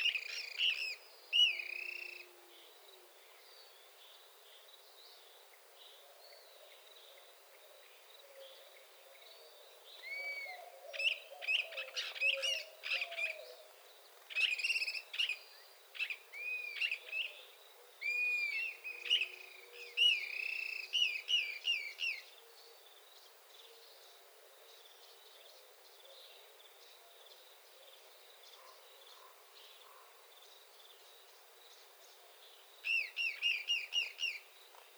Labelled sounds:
Dusky-capped Flycatcher (Myiarchus tuberculifer)
- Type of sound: call